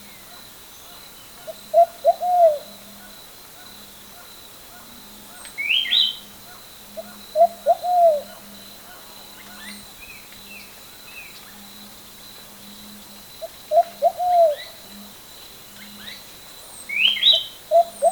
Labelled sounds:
Plumbeous Pigeon (Patagioenas plumbea)
- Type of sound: song